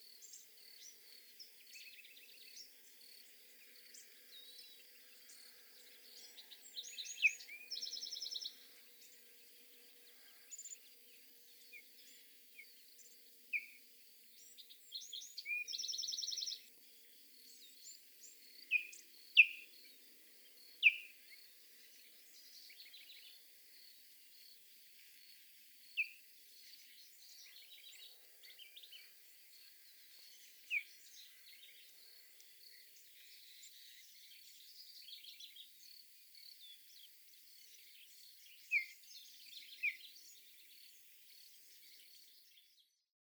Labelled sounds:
White-tailed Kite (Elanus leucurus)
- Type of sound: call